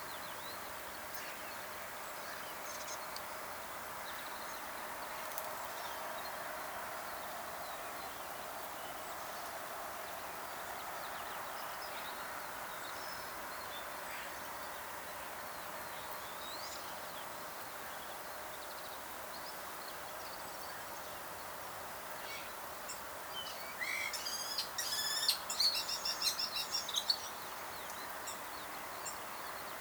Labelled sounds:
Common Starling (Sturnus vulgaris)